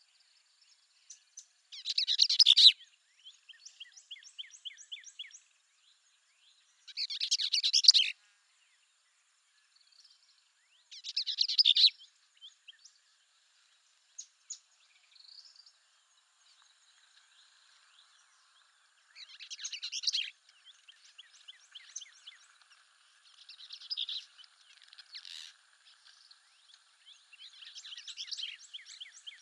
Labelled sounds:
Bell's Vireo (Vireo bellii)
- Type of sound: song